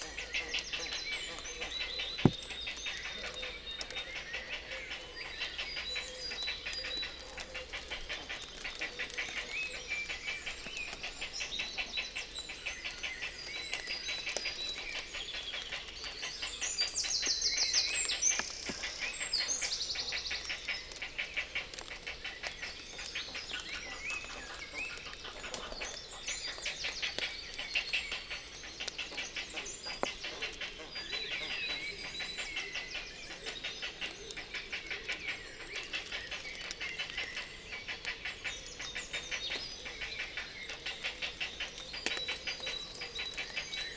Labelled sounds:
Grey Heron (Ardea cinerea)